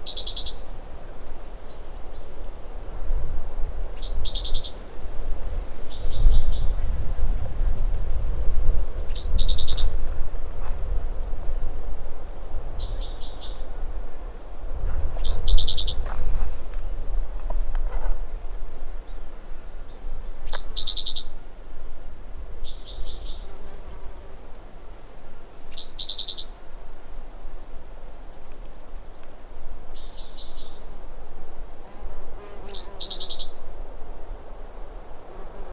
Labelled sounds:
Spotted Towhee (Pipilo maculatus)
- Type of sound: song